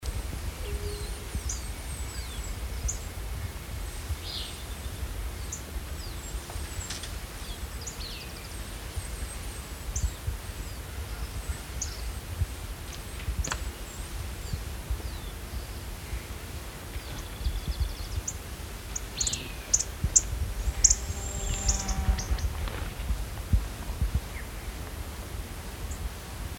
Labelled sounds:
Santa Marta Mountain Tanager (Anisognathus melanogenys)
- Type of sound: call
- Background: Elaenia frantzii (call), Zonotrichia capensis (song), Aratinga wagleri (calls)
- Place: Magdalena: San Lorenzo ridge, Sierra Nevada de Santa Marta, Colombia
- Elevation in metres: 2220
- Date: 2007-02-07 06:28
- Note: Humid forest. Krabbe (2008) cut 4. Tape reference: A 348-353